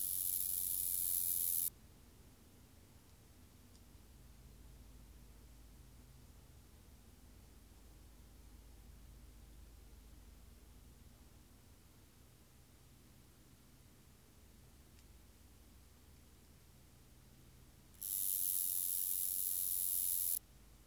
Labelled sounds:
Roesel’s Bush-cricket (Roeseliana roeselii)
- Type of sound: calling song